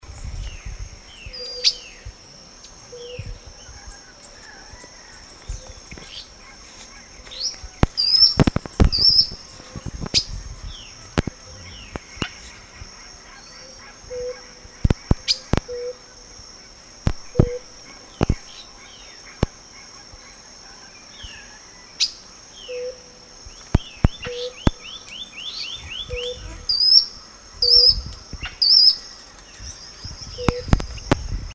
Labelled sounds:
Ochre-lored Flatbill (Tolmomyias flaviventris)
- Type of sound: call
- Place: Puerto Lopez, Meta, Colombia
- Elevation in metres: 170
- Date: 2013-03-06 11:30